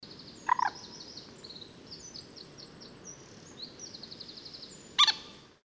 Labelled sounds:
Common Moorhen (Gallinula chloropus)
- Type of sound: call
- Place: Marcilly-sur-Tille, Côte-d'Or, Bourgogne Franche-Comté, France
- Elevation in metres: 280
- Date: 2006-04-18 13:00